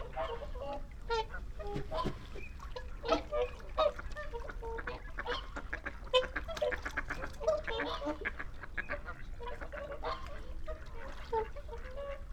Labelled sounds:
Whooper Swan (Cygnus cygnus)